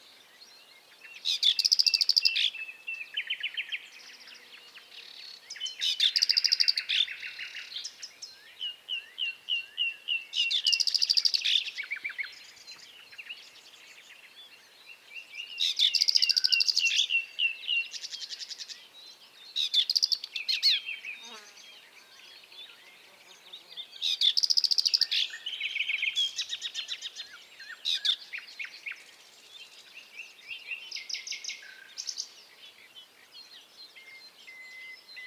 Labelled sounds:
Common Whitethroat (Curruca communis)